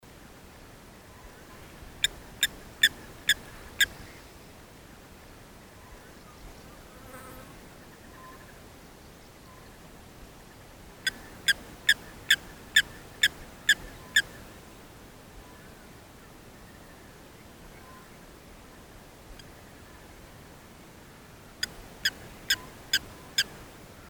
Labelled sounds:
Blacksmith Lapwing (Vanellus armatus)
- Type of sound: call
- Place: Mahango National Park, Kavango, Namibia
- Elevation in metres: 1000
- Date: 2013-11-08 07:30